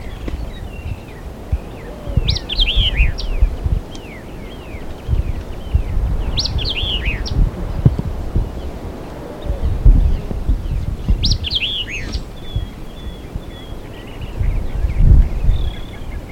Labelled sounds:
White-eyed Vireo (Vireo griseus)
- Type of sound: song